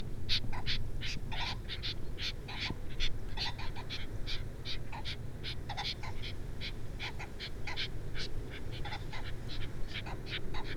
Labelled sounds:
Red-legged Partridge (Alectoris rufa)
- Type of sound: call
- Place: Ryedale District (near East Lutton), North Yorkshire, England, United Kingdom
- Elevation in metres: 90
- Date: 2013-09-22 07:21
- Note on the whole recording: Red-legged partridge call ... not filtered ... parabolic